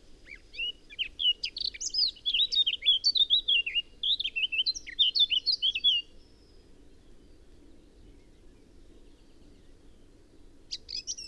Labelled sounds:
Eurasian Blackcap (Sylvia atricapilla)
- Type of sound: song